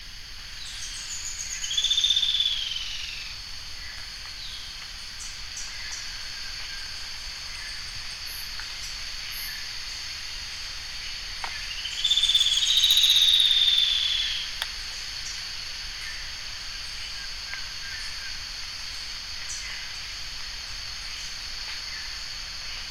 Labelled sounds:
Yellow-breasted Antwren (Herpsilochmus axillaris)
- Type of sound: song
- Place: Sumaco road, Napo, Ecuador
- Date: 2006-02-15 09:30
- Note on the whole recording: ID certainty 100%. (Archiv. tape 192 side A track 15 seq. A)